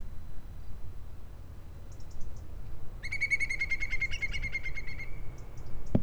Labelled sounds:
Eurasian Whimbrel (Numenius phaeopus)
- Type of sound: call
- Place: Paul da Pedreira do Cabo Da Praia, Praia da Vitória, Azores, Portugal
- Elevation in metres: 0
- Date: 2022-09-13 19:16